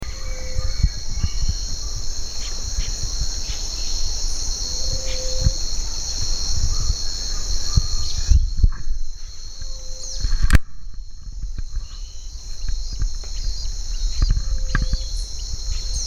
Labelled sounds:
Grey-cowled Wood Rail (Aramides cajaneus)
- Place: Villano River, Pastaza, Ecuador
- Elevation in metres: 400